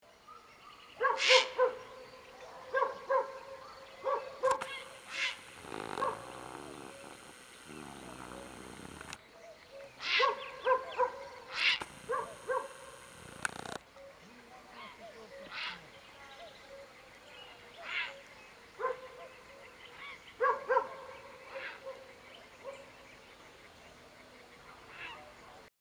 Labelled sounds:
Grey Heron (Ardea cinerea)
- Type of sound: flight call
- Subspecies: cinerea
- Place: Toky, Pidvolochys'kyi district, Ternopil's'ka oblast, Ukraine
- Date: 2020-06-07 21:38